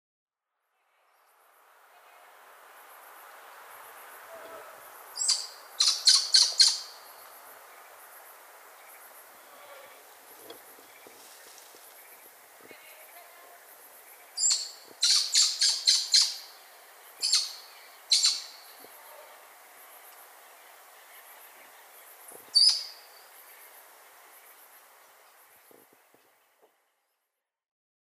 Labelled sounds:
Austral Pygmy Owl (Glaucidium nana)
- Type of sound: call
- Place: Contulmo, Arauco Province, Bio-Bio, Chile
- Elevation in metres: 10
- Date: 2014-03-23 16:00